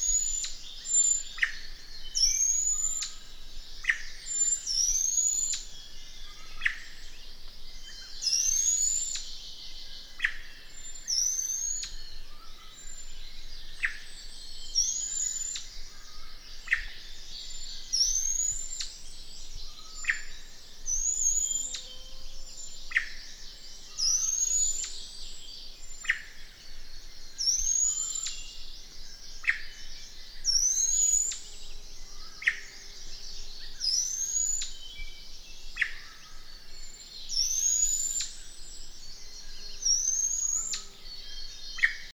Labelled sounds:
Lady Amherst's Pheasant (Chrysolophus amherstiae)
- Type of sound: call